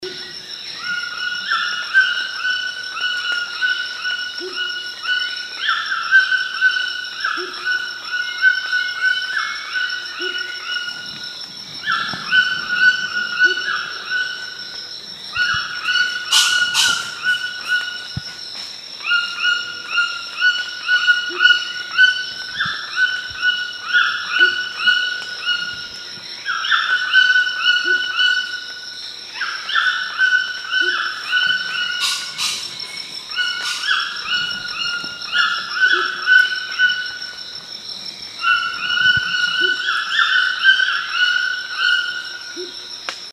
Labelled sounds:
White-throated Toucan (Ramphastos tucanus)
- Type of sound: song
- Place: Novo Progresso, state of Pará, Brazil
- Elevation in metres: 100
- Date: 2008-08-28 07:00